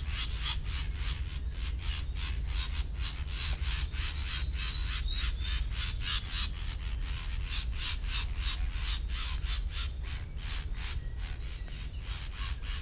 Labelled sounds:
Red-throated Ant Tanager (Habia fuscicauda)